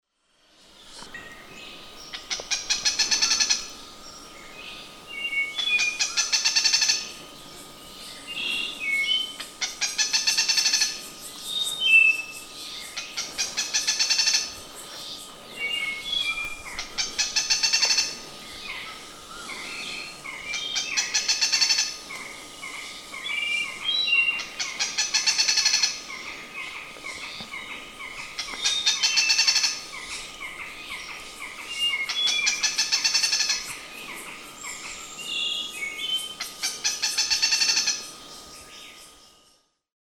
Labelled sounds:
Lineated Foliage-gleaner (Syndactyla subalaris)
- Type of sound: song
- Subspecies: mentalis
- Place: Napo: Volcán Sumaco, Ecuador
- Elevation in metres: 1550